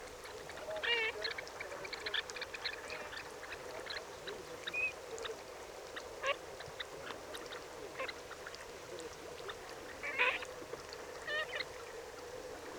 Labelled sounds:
Red-necked Phalarope (Phalaropus lobatus)
- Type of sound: call
- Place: Tsagaan Burgaasanii Hüryee, Zereg, Khovd, Mongolia
- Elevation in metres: 1100
- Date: 2022-09-02 17:30